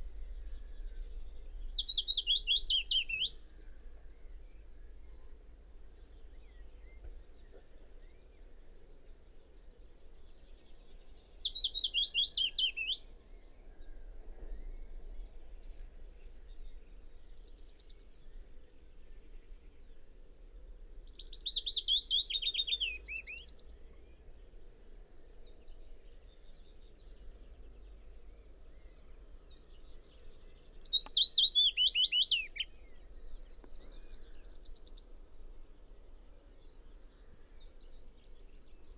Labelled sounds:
Willow Warbler (Phylloscopus trochilus)
- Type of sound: song